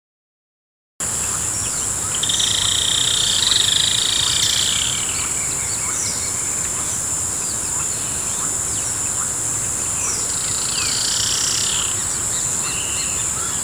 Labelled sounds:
Yellow-chinned Spinetail (Certhiaxis cinnamomeus)
- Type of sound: call
- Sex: female, male
- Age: adult
- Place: El Guayabo, Piedras, Tolima, Colombia
- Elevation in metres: 600
- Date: 2021-05-27 17:30